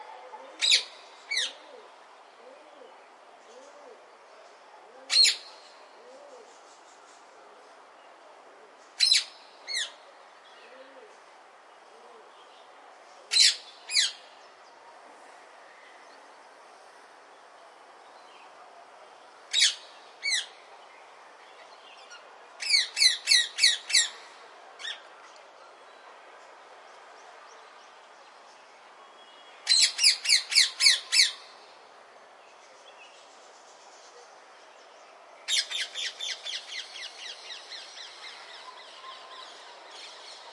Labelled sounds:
Rose-ringed Parakeet (Psittacula krameri)
- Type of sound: call
- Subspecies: manillensis
- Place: Pune, Pune, Maharashtra, India
- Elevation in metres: 600
- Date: 2018-08-12 13:10
- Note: High pass to remove noise. Suburban habitat. Calls while sitting on parapet of a high-rise balcony